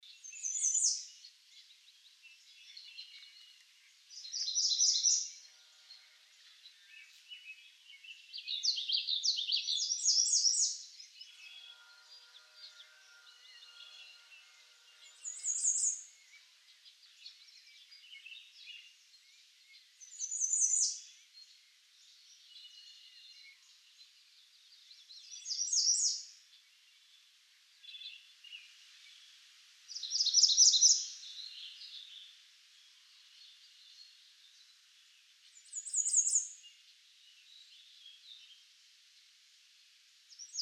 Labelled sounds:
American Redstart (Setophaga ruticilla)
- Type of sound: song
- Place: Cranberry Marsh, Valemount, Fraser-Fort George, British Columbia, Canada
- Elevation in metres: 800
- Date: 2014-06-27 07:58
- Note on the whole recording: adult male switching song types; Individual No 1 recorded here